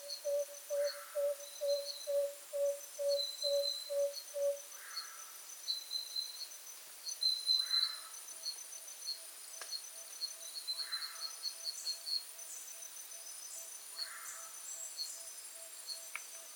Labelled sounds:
Tawny-bellied Screech Owl (Megascops watsonii)
- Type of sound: song